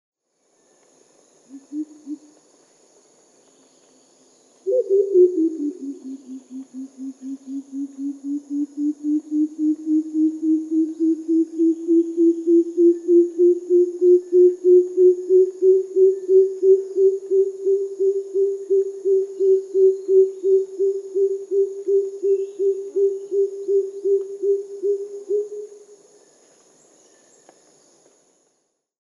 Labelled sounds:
Greater Coucal (Centropus sinensis)
- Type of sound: song
- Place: Kawag Danum, Sabah, Borneo, Malaysia
- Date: 2017-02-18 07:30